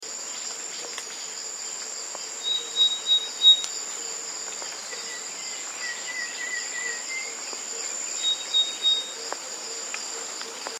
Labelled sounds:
Red-cheeked Wattle-eye (Platysteira blissetti)
- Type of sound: song
- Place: Kakum National Park, Ghana
- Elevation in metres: 170
- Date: 2014-02-25 11:00